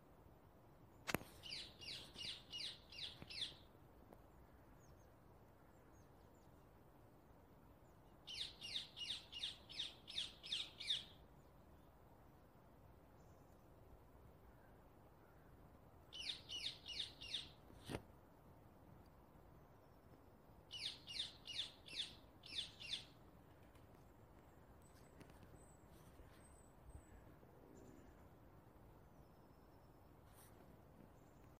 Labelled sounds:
Rose-ringed Parakeet (Psittacula krameri)
- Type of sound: call